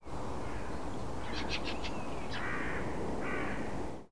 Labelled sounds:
Fieldfare (Turdus pilaris)
- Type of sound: flight call
- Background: Rook (Corvus frugilegus)
- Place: Knockabbey, Louth, County Louth, Ireland
- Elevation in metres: 40
- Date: 2022-11-24 07:30